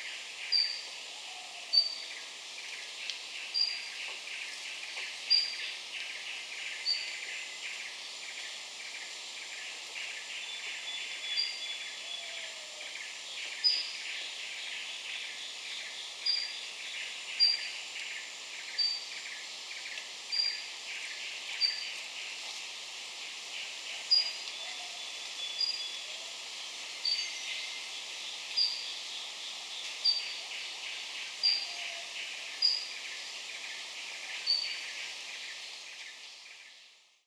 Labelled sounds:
Sakhalin Leaf Warbler (Phylloscopus borealoides)
- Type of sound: call